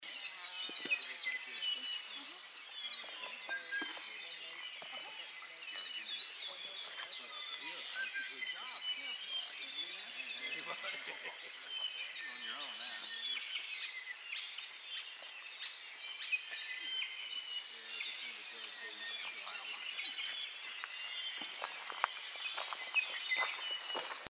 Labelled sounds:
Hawaii Akepa (Loxops coccineus)
- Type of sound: call
- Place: Hakalau NWR, E slope Mauna Kea, Hawai'i (Big Island), HA, United States
- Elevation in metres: 1900
- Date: 2014-04-12 12:30